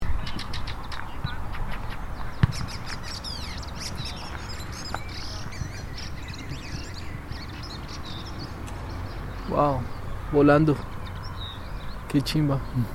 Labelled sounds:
Fieldfare (Turdus pilaris)
- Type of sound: song
- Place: Göttingen, Niedersachsen, Germany
- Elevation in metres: 200
- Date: 2019-04-25 16:30
- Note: I saw a male perched on a tree and then flying singing. Recording distance was about 20 meters